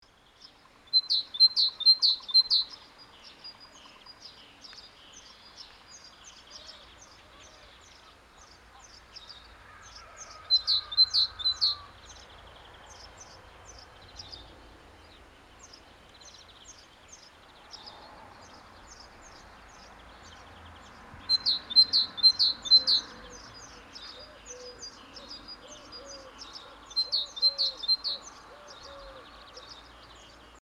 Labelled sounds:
Great Tit (Parus major)
- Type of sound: song
- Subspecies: major
- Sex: male
- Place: Toky, Pidvolochys'kyi district, Ternopil's'ka oblast, Ukraine
- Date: 2019-04-18 18:51